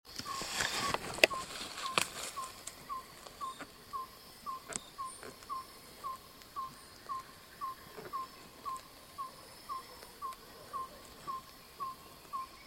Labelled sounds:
Karthala Scops Owl (Otus pauliani)
- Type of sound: call, song
- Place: Mt Karthala, Comoros
- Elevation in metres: 2300
- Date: 2014-12-06 20:00
- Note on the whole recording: Calling persistently and very responsive once it started, we heard probably 4 birds around our camp at 1300 and saw this one very well eventually